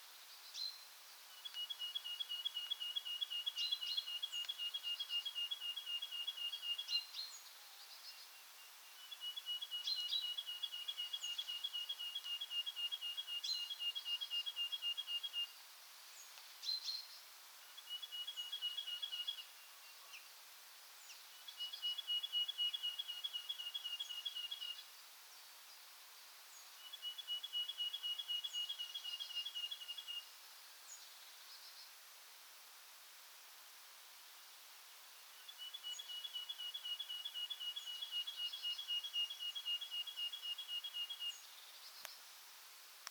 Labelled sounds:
Krüper's Nuthatch (Sitta krueperi)
- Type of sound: song